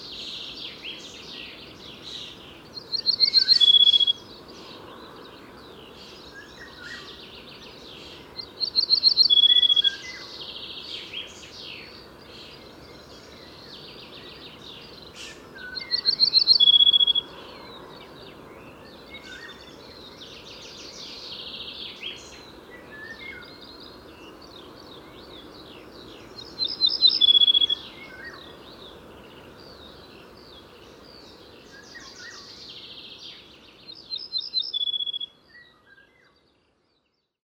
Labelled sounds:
Ortolan Bunting (Emberiza hortulana)
- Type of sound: song